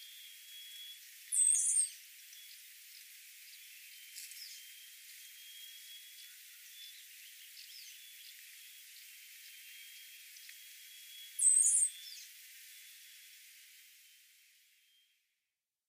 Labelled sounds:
Uniform Finch (Haplospiza unicolor)
- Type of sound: song
- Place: Pico da Caledônia, Nova Friburgo, RJ, Brazil
- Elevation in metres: 1800
- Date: 2015-09-04 13:00